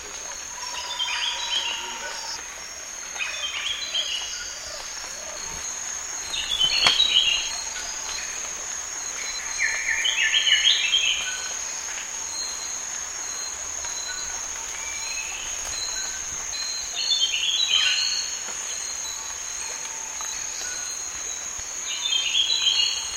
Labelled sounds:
Spectacled Bulbul (Ixodia erythropthalmos)
- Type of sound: song
- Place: Rainforest Discovery Center, Forest Trail, Sepilok, Sandakan, Sabah, Malaysia
- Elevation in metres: 20
- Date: 2013-08-19 09:00